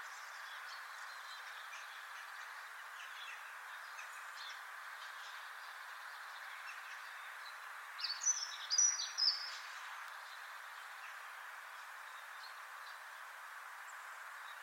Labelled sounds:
Dunnock (Prunella modularis)
- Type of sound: song